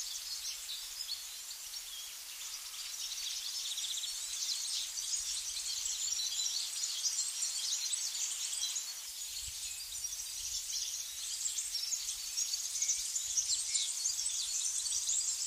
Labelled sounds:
European Serin (Serinus serinus)
- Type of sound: song